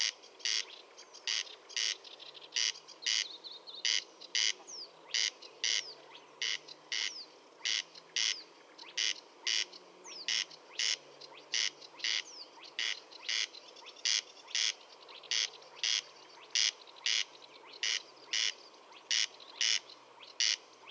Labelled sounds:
Corn Crake (Crex crex)
- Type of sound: song